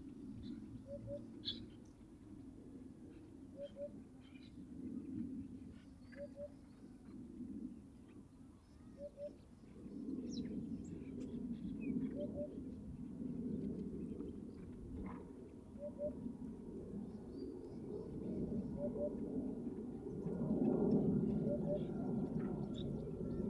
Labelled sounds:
Eurasian Hoopoe (Upupa epops)
- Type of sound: song